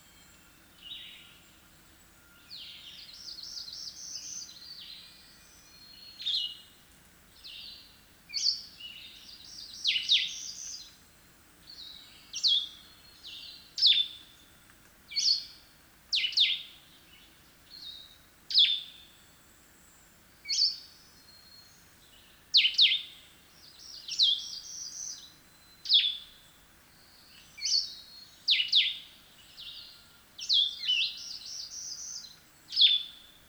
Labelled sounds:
Blue-headed Vireo (Vireo solitarius)
- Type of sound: song